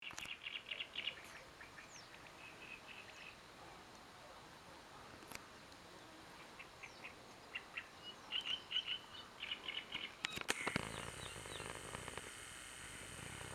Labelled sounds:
Great Reed Warbler (Acrocephalus arundinaceus)
- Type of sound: song
- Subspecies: arundinaceus
- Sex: male
- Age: adult
- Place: Toky, Pidvolochys'kyi district, Ternopil's'ka oblast, Ukraine
- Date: 2021-06-27 21:29